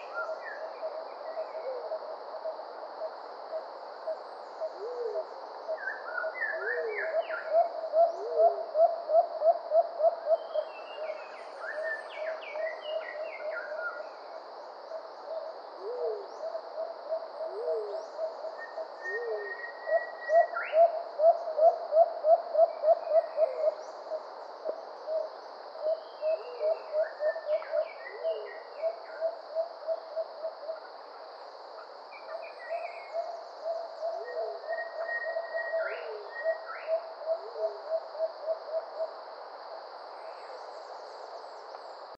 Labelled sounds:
White-eared Brown Dove (Phapitreron leucotis)
- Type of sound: song